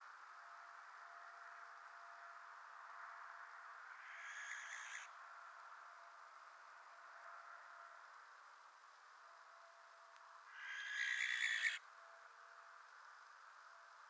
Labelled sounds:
Western Barn Owl (Tyto alba)
- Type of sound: call
- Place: Tauste, Zaragoza, Aragón, Spain
- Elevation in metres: 280
- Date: 2015-03-06 20:30